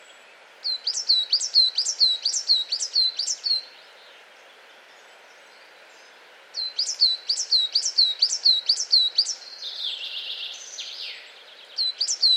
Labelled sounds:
Coal Tit (Periparus ater)
- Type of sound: song
- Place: Miesbach (near Bayrischzell), Oberbayern, Bayern, Germany
- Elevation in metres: 900
- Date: 2019-05-31 06:30